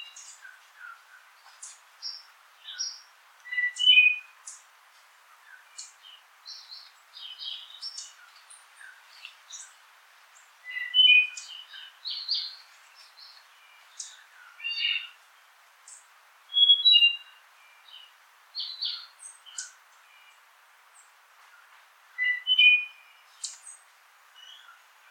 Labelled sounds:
Speckled Nightingale-Thrush (Catharus maculatus)
- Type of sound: song